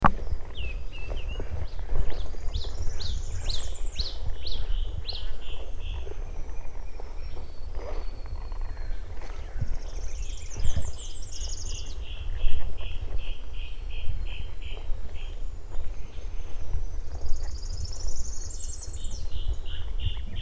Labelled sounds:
Black-billed Scythebill (Campylorhamphus falcularius)
- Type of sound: song
- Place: Forestal Belga (Cruce Caballero), San Pedro, Misiones, Argentina
- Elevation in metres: 420
- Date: 2019-10-17 10:00
- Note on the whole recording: BLL530-16 "AVES ARGENTINAS/AOP Inventario Fauna"